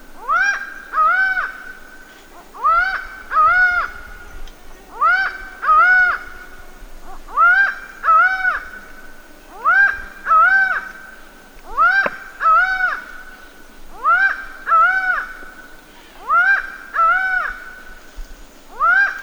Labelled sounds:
Laughing Falcon (Herpetotheres cachinnans)
- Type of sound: canto